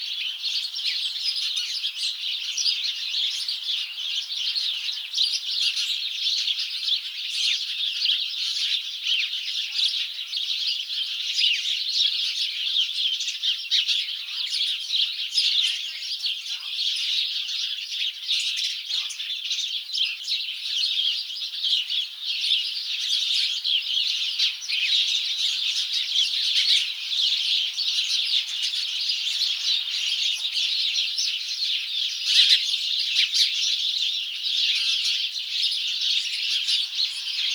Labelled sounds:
House Sparrow (Passer domesticus)